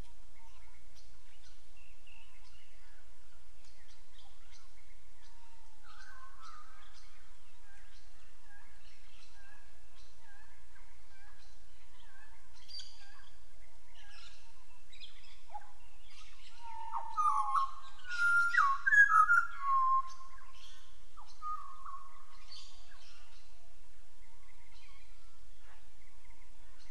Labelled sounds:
Pied Butcherbird (Cracticus nigrogularis)